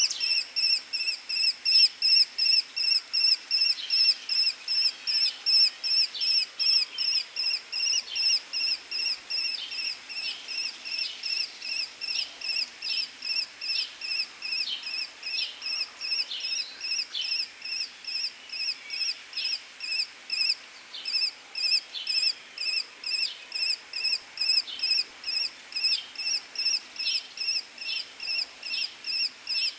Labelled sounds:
American Kestrel (Falco sparverius)
- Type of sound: call